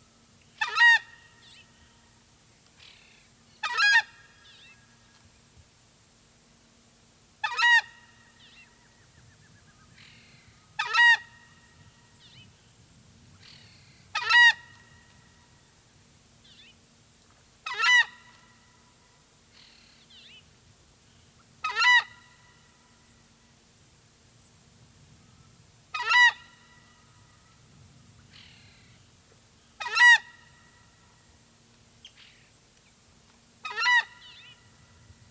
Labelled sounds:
Southern Screamer (Chauna torquata)
- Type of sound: call